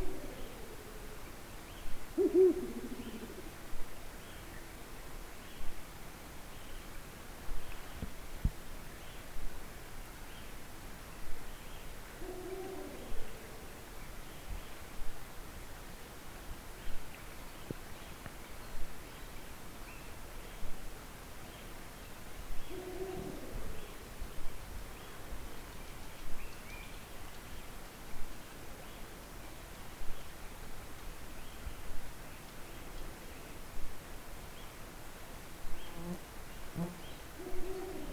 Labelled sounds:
Lesser Horned Owl (Bubo magellanicus)
- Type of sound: song